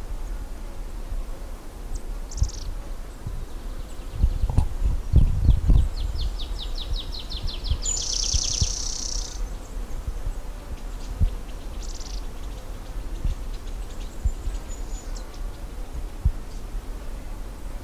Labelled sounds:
White-sided Flowerpiercer (Diglossa albilatera)